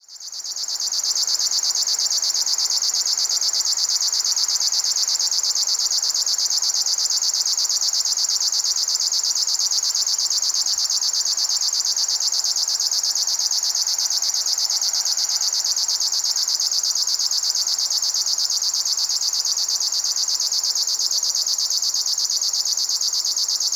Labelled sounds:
River Warbler (Locustella fluviatilis)
- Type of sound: song
- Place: Tychy, Tychy, śląskie, Poland
- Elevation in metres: 240
- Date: 2019-06-08 00:40
- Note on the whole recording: The edge of a forest, high pass filter 3000 Hz 6 dB, ZOOM H1n